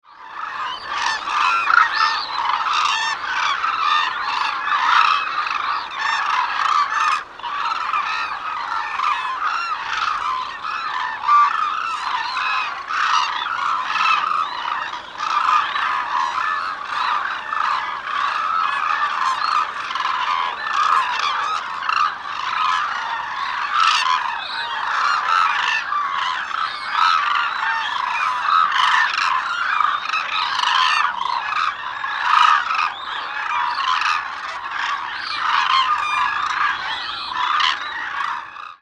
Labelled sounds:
Hooded Crane (Grus monacha)
- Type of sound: call
- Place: Arasaki Crane Center, Kagoshima Prefecture, Japan
- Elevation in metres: 0
- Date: 2013-12-20 15:00
- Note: natural vocalizations; calls from a flock of several hundred birds at a feeding area in open fields